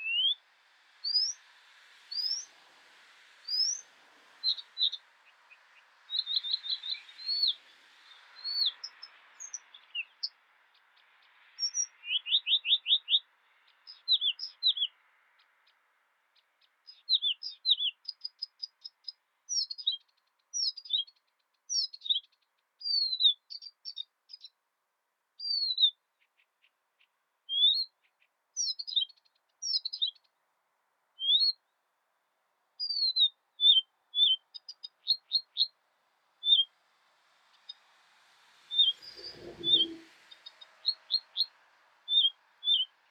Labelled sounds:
Blyth's Reed Warbler (Acrocephalus dumetorum)
- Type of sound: song